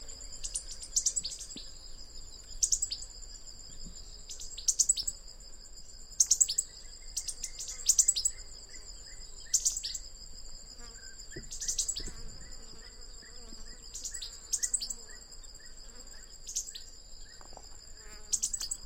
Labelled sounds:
Black-chested Sparrow (Peucaea humeralis)
- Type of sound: call
- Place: San Pedro La Junta, Puebla, Mexico
- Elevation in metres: 1100
- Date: 2016-08-10 19:00